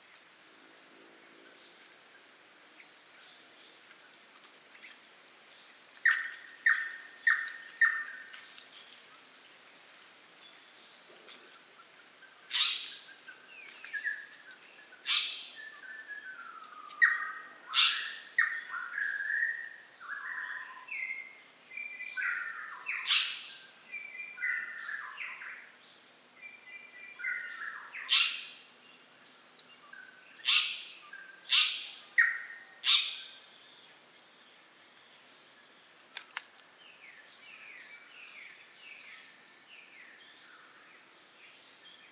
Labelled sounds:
Greater Racket-tailed Drongo (Dicrurus paradiseus)